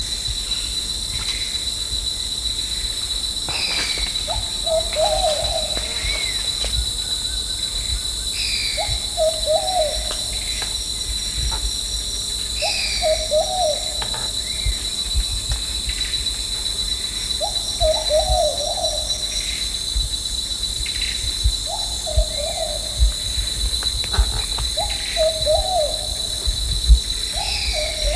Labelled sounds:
Plumbeous Pigeon (Patagioenas plumbea)
- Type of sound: call
- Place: Yasuni Research Station, Ecuador
- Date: 2001-09-27 08:00
- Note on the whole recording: series of songs given by counter-calling pair. Habitat: Evergreen lowland forest, Terra firme forest, Ridge-top. Ref: EC03A382